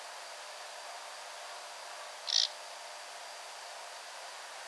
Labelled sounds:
Woodchat Shrike (Lanius senator)
- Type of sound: flight call, nocturnal flight call
- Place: Aljarafe (near Sanlúcar la Mayor), Sevilla, Andalucía, Spain
- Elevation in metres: 140
- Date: 2023-04-16 23:50
- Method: in the hand
- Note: NFC, Acrocephalus schoenobaenus? Lanius senator?